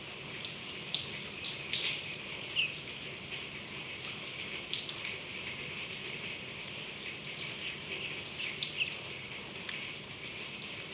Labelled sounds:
Ruddy Turnstone (Arenaria interpres)
- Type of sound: nocturnal flight call
- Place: Baix Camp (near Riudecols), Tarragona, Catalunya, Spain
- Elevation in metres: 320
- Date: 2020-04-22 02:30